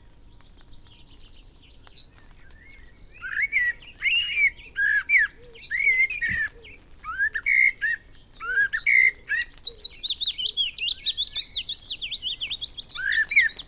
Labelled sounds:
Common Blackbird (Turdus merula)
- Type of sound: song